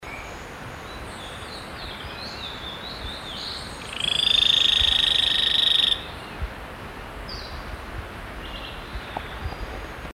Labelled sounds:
Golden-olive Woodpecker (Colaptes rubiginosus)
- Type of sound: rattle
- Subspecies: rubripileus
- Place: Esmeraldas: Río Canandé/Río de Graci: Puerto Nuevo, Ecuador
- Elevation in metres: 125
- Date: 2003-03-22 9:35